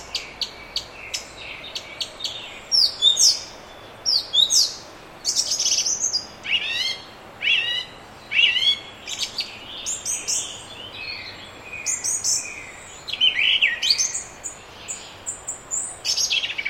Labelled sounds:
Song Thrush (Turdus philomelos)
- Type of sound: song